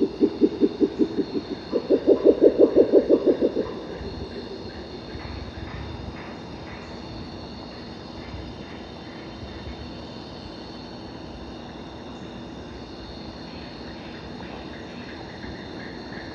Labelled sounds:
Spectacled Owl (Pulsatrix perspicillata)
- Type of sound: song